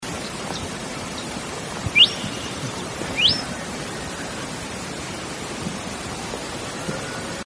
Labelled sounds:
Andean Tinamou (Nothoprocta pentlandii)
- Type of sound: song
- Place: Catamarca: 3.3 km W Las Juntas, Argentina
- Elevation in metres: 1980
- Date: 2022-11-22 16:55